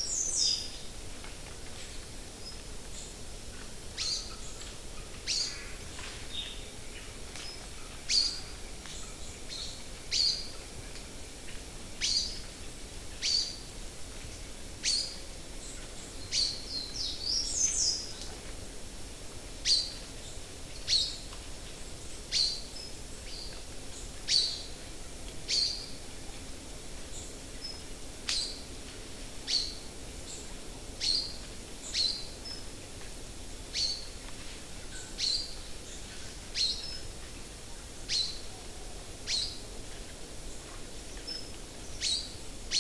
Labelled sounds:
Restinga Tyrannulet (Phylloscartes kronei)
- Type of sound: call